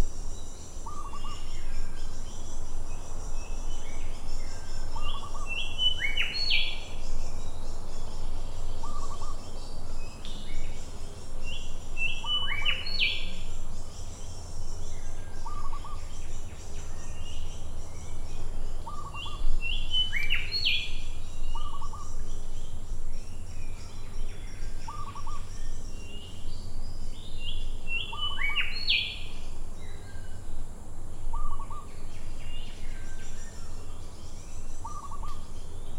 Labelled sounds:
Mangrove Whistler (Pachycephala cinerea)
- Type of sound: song